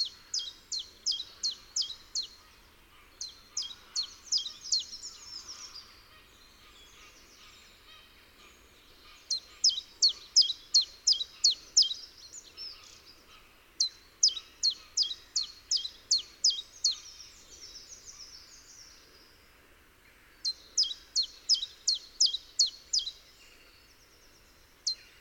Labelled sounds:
Common Chiffchaff (Phylloscopus collybita)
- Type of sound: song